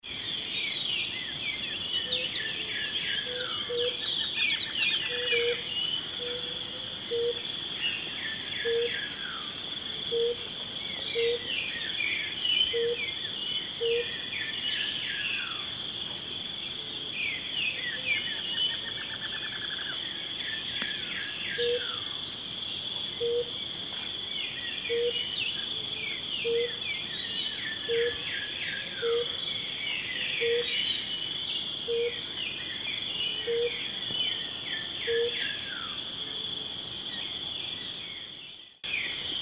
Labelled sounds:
Blue Ground Dove (Claravis pretiosa)
- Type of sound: song
- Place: Zamora-Chinchipe: below La Cruz, Ecuador
- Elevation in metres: 1114
- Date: 2004-02-13 06:50